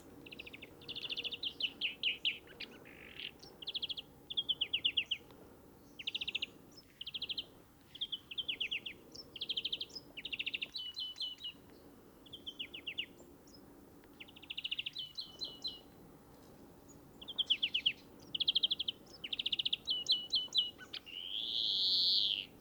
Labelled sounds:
European Greenfinch (Chloris chloris)
- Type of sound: song